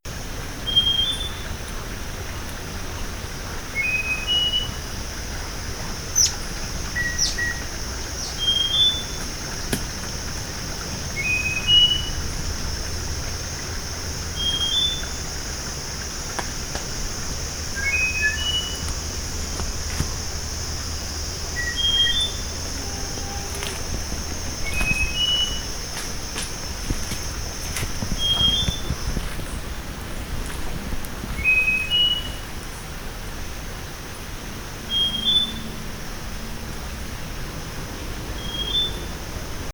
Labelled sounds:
Slaty-backed Nightingale-Thrush (Catharus fuscater)
- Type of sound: song
- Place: Fortuna Forest Reserve, Chiriquí, Panama
- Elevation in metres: 1000
- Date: 2017-04-29 09:43